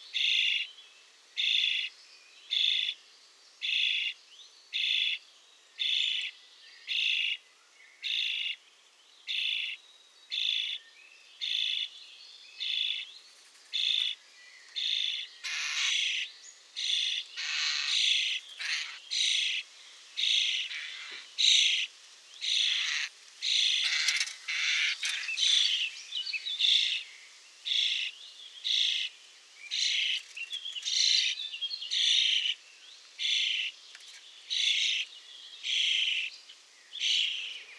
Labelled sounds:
Common Starling (Sturnus vulgaris)